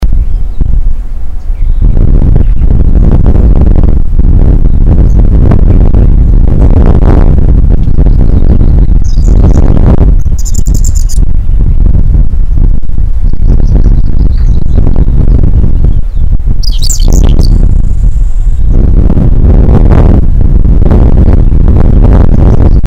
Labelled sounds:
Black-faced Grassquit (Melanospiza bicolor)
- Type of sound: song
- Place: Cabo de la Vela (Guajira), Colombia
- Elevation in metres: 50
- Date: 2005-07-26 08:00